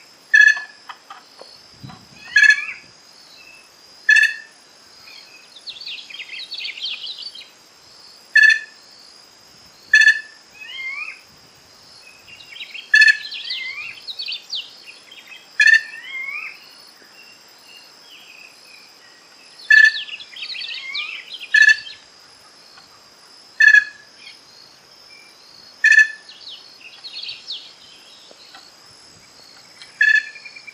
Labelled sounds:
White-naped Jay (Cyanocorax cyanopogon)
- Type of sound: song
- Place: Estreito, Maranhão Fazenda Posse, Brazil
- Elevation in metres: 300
- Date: 2019-07-16 7:37